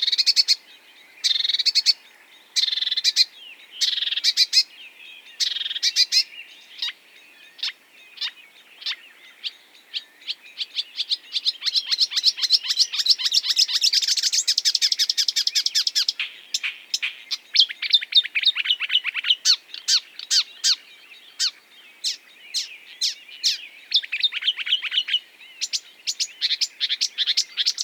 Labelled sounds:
Marsh Warbler (Acrocephalus palustris)
- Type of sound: song